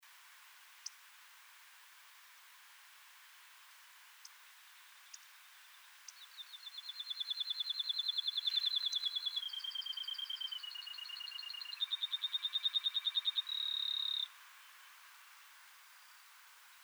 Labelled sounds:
Brewer's Sparrow (Spizella breweri)
- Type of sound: call, song
- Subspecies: taverneri
- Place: Jasper National Park, Division No. 15, Alberta, Canada
- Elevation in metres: 2200
- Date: 2014-06-11 10:02